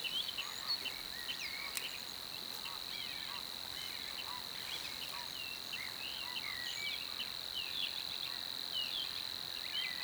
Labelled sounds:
Savi's Warbler (Locustella luscinioides)
- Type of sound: song